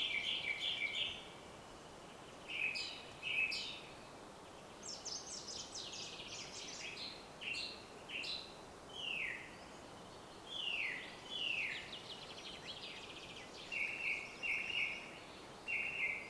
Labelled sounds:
Song Thrush (Turdus philomelos)
- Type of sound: song